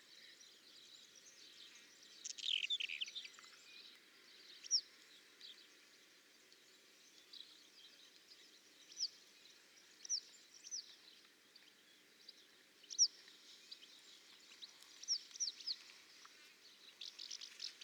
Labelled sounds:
Western Black-eared Wheatear (Oenanthe hispanica)